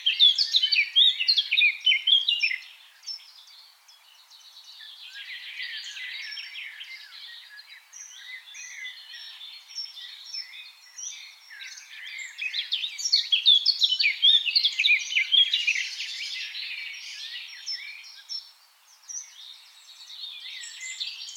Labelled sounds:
Eurasian Blackcap (Sylvia atricapilla)
- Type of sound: song